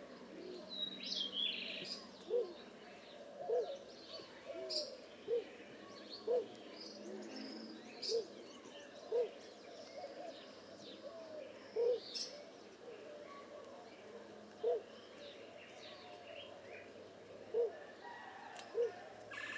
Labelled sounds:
Russet-crowned Motmot (Momotus mexicanus)